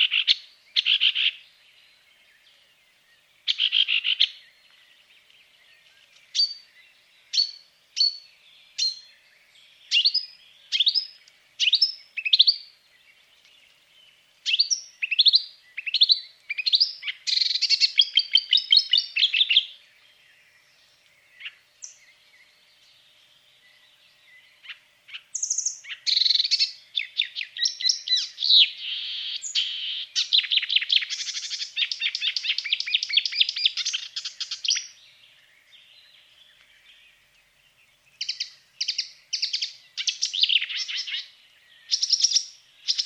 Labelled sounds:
Marsh Warbler (Acrocephalus palustris)
- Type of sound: song